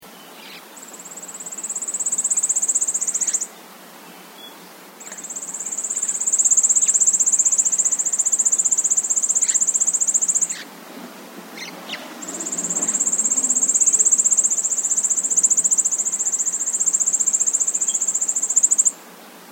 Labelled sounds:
Fawn-breasted Tanager (Pipraeidea melanonota)
- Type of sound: Song
- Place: Siberia, Santa Cruz, Bolivia
- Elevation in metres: 2300
- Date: 1996-10-17
- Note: At between 2200 and 2500 m